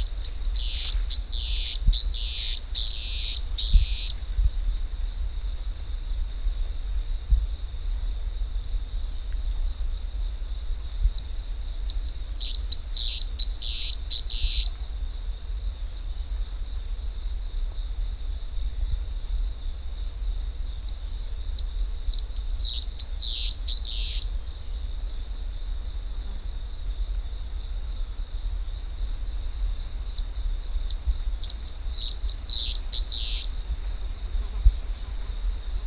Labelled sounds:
Scaled Antbird (Drymophila squamata)